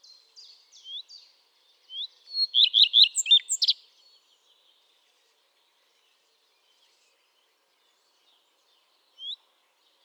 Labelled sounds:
Common Redstart (Phoenicurus phoenicurus)
- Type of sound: song